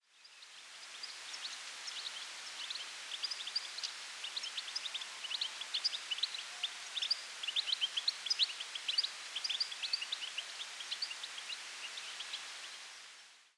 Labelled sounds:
European Goldfinch (Carduelis carduelis)
- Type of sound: flight call
- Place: Gmina Ustrzyki Dolne (near Brzegi Dolne), bieszczadzki, Województwo podkarpackie, Poland
- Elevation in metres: 440
- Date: 2019-07-30 04:45
- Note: Mountain village, recorder left in the garden, high pass filter 2000 Hz 12 dB, low pass filter 7000 Hz 12 dB, ZOOM H1